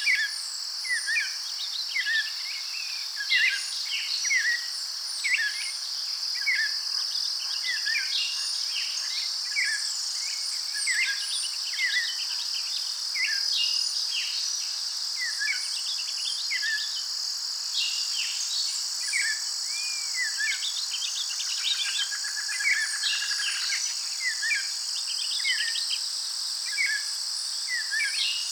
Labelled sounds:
Buff-throated Saltator (Saltator maximus)
- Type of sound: song
- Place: Аројо Секо, Xico, Veracruz, Mexico
- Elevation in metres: 1400
- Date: 2023-07-12 06:56